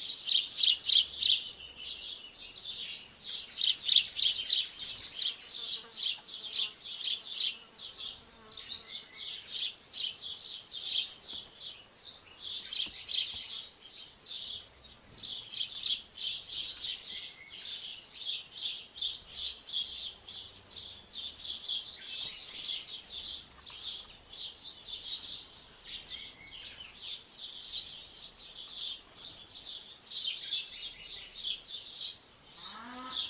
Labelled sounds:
House Sparrow (Passer domesticus)